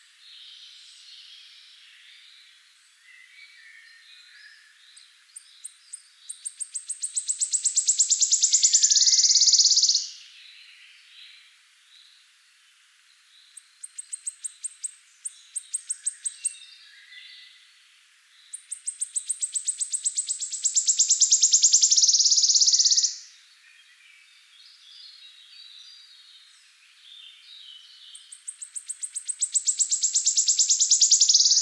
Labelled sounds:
Wood Warbler (Phylloscopus sibilatrix)
- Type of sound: song